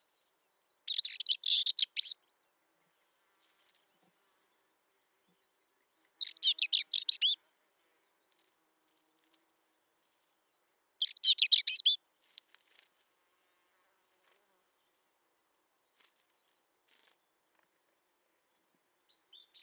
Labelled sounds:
Moltoni's Warbler (Curruca subalpina)
- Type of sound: song
- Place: Ersa, Haute-Corse, Corsica, France
- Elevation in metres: 0
- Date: 2019-04-15 07:00